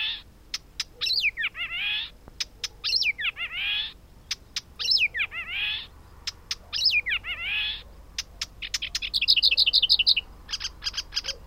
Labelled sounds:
Blyth's Reed Warbler (Acrocephalus dumetorum)
- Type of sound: song